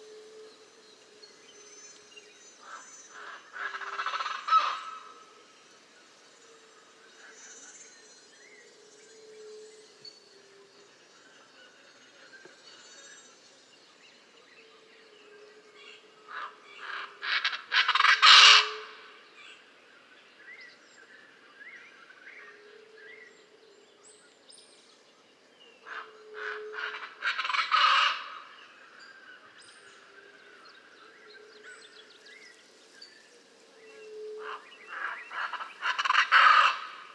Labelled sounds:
Rufous-bellied Chachalaca (Ortalis wagleri)